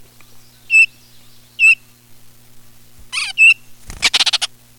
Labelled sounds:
Baltimore Oriole (Icterus galbula)
- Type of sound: call
- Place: Michigan, Metro Beach Metropark, United States
- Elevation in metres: 175
- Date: 1993-05-16
- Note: Female, in-hand